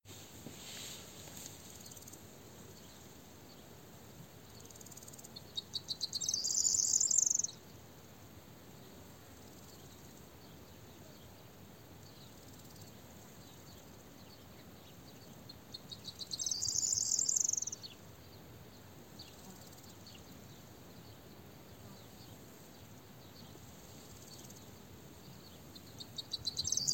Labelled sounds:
Corn Bunting (Emberiza calandra)
- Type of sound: song
- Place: Cuenca Alta del Manzanares (near Colmenar Viejo), Madrid, Comunidad de Madrid, Spain
- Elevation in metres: 1100
- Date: 2020-05-28 12:51